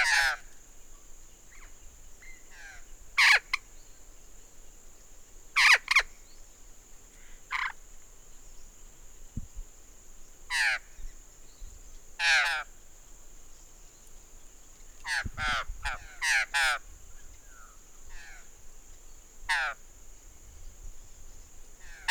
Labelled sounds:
Australian Magpie (Gymnorhina tibicen)